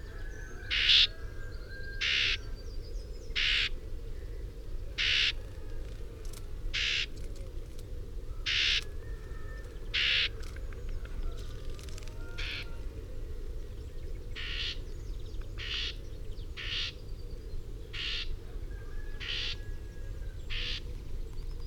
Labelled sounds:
Common Whitethroat (Curruca communis)
- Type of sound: call